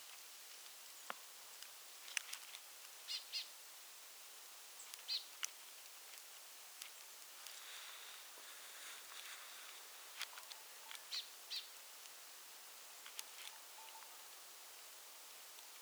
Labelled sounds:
Caspian Tit (Poecile hyrcanus)
- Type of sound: call
- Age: adult
- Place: Büzeyir, Lerik, Ardabil Province, Azerbaijan
- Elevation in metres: 1600
- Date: 2021-12-07 14:35
- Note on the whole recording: Recorded with Olympus LS-P4 and Primo EM-272 microphones Filters used : High-pass filter 200 Hz -12dB, Fade in, Fade out, Amplify +12dB